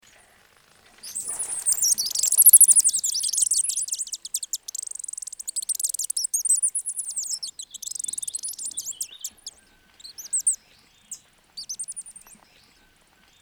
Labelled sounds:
Rainbow Starfrontlet (Coeligena iris)
- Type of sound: call
- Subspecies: iris
- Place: Reserva Bosque Hanne, Utuana, Loja, Ecuador
- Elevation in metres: 2400
- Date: 2013-01-25 10:00
- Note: natural vocalizations; calls from a trio of birds chasing each other near some feeders